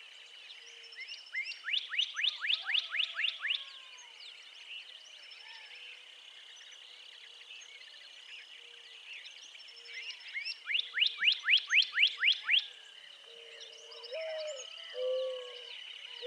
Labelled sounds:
Pyrrhuloxia (Cardinalis sinuatus)
- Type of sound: song